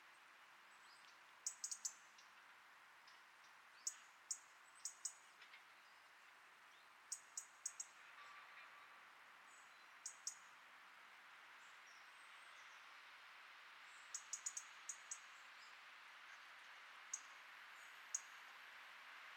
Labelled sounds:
European Robin (Erithacus rubecula)
- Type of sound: call
- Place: Hamburg, Hamburg, Germany
- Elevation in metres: 20
- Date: 2016-09-20 07:45